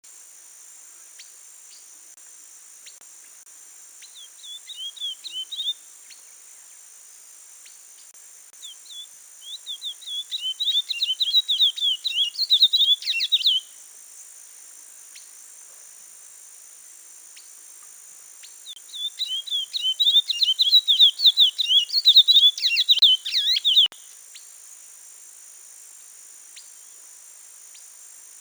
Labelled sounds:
Chestnut-bellied Seed Finch (Sporophila angolensis)
- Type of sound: call, song
- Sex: male
- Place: Humaitá, AM. Sítio Boa Fé, Brazil
- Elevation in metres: 60
- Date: 2003-03-31 10:33
- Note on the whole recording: open marshy area in terra firme forest - c. 20 mins after playback - male on top of tree c.35 m away